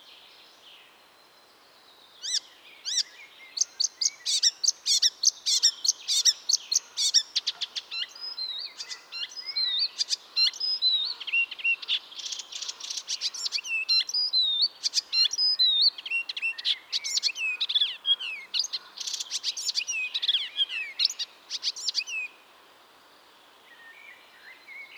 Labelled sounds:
Icterine Warbler (Hippolais icterina)
- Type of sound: song